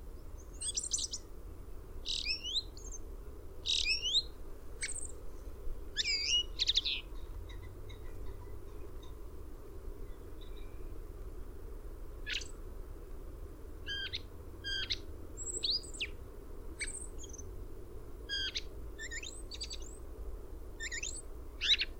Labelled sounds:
Common Blackbird (Turdus merula)